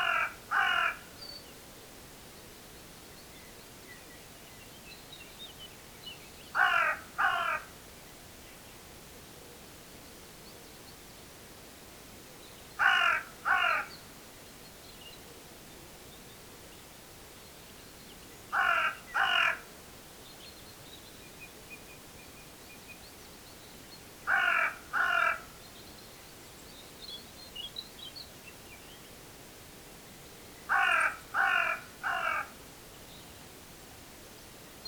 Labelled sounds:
Carrion Crow (Corvus corone)
- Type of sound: call